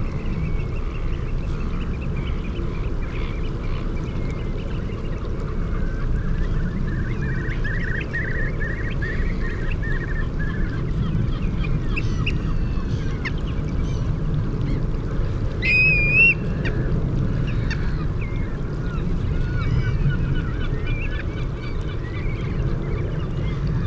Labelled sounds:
Grey Plover (Pluvialis squatarola)